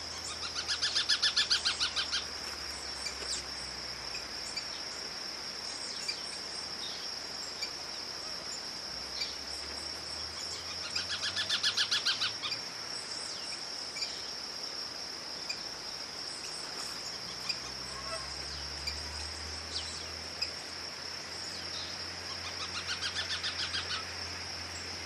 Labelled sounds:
Rufous-fronted Thornbird (Phacellodomus rufifrons)
- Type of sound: call
- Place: Belo Vale, Minas Gerais, Brazil
- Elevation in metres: 800
- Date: 2013-04-23 17:00